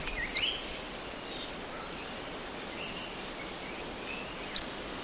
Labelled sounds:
Scarlet-backed Flowerpecker (Dicaeum cruentatum)
- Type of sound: call
- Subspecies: cruentatum
- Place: Kuala Selangor, Selangor, Malaysia
- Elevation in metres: 20
- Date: 2014-07-24 10:30